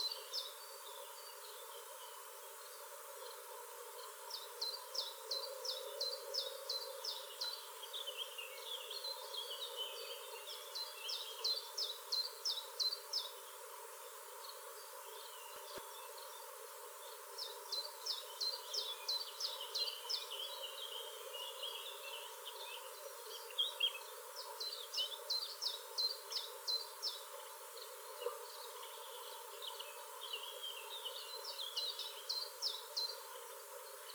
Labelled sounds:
Common Chiffchaff (Phylloscopus collybita)
- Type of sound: song